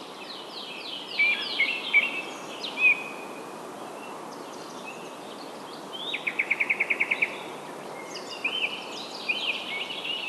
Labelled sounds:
Song Thrush (Turdus philomelos)
- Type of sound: song